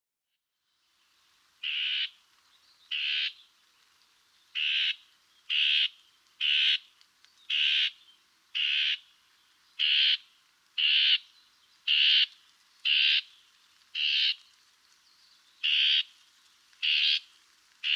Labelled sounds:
Common Whitethroat (Curruca communis)
- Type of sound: call
- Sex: female
- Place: Graauw, Hulst, Zeeland, Netherlands
- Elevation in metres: 0
- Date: 2021-06-16 08:00
- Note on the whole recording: Female carrying food